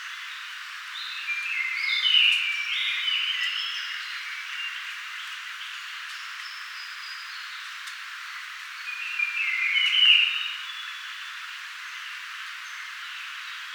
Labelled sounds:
Dapple-throat (Arcanator orostruthus)
- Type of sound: song